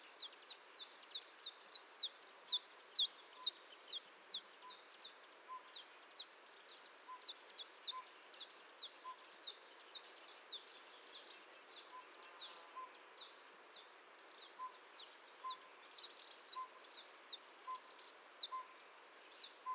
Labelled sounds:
Northern Pygmy Owl (Glaucidium californicum)
- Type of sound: song